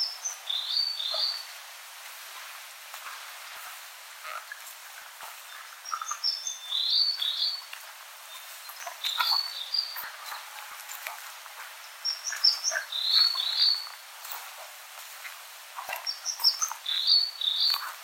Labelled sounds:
Red Crossbill (Loxia curvirostra)
- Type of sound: song
- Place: Mountain Lake, Orcas Island, San Juan County, Washington, United States
- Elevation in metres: 280
- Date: 2020-08-11 12:00